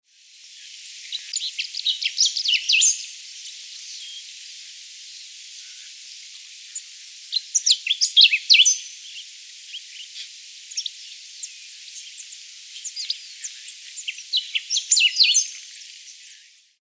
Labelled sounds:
Golden-billed Saltator (Saltator aurantiirostris)
- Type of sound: song
- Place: Putre, I Region, Chile
- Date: 1999-11-04